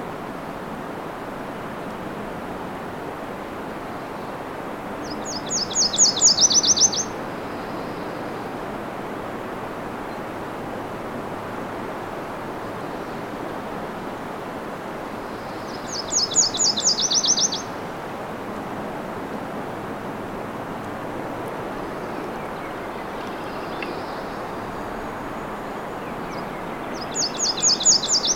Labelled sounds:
Nashville Warbler (Leiothlypis ruficapilla)
- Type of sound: song